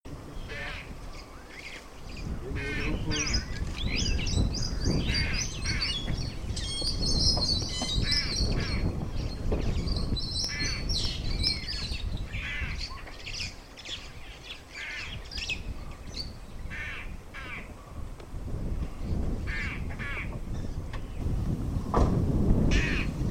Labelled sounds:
Broad-billed Roller (Eurystomus glaucurus)
- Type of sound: call
- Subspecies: afer
- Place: Lake Mburo National Park, Kiruhura, Western Region, Uganda
- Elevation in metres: 1300
- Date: 2018-05-26 15:00